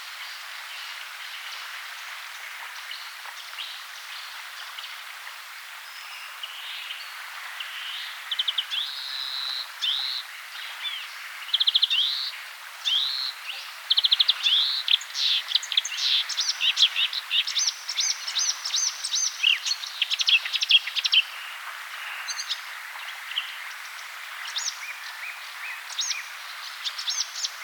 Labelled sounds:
Marsh Warbler (Acrocephalus palustris)
- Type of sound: song